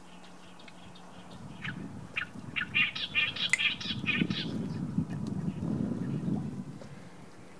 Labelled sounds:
Clamorous Reed Warbler (Acrocephalus stentoreus)
- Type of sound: song
- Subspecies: brunnescens
- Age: adult
- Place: Filim, Al Wusta Governorate, Oman
- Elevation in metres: 0
- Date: 2022-03-16 08:30